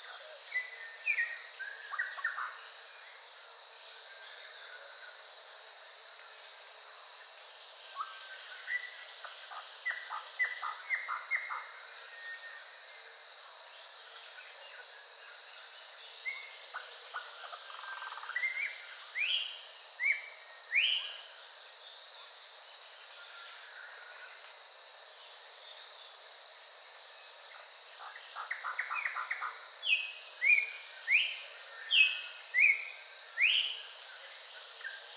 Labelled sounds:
Slender-billed Greenbul (Stelgidillas gracilirostris)
- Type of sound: song